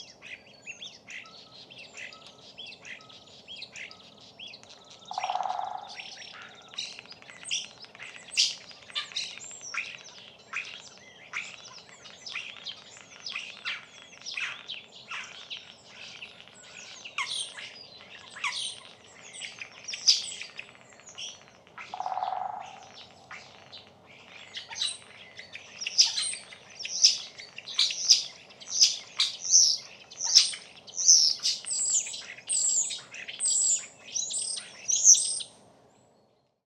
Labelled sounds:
Common Starling (Sturnus vulgaris)
- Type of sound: song